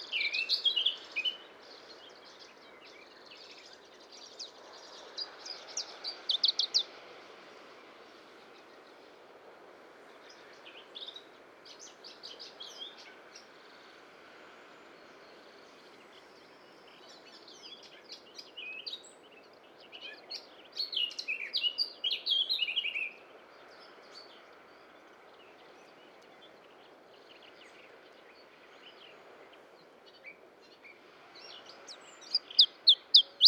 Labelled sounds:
Iberian Chiffchaff (Phylloscopus ibericus)
- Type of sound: song